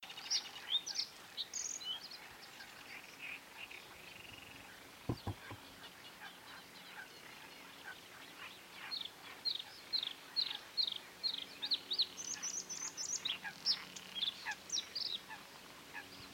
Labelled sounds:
Bluethroat (Luscinia svecica)
- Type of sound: song
- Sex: male
- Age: adult
- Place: Belval-en-Argonne, Marne, Grand Est, France
- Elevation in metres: 160
- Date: 2020-05-24 09:00